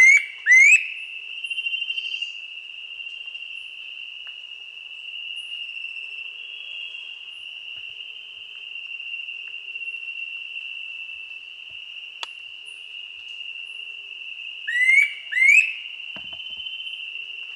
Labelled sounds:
Santa Marta Antpitta (Grallaria bangsi)
- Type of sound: song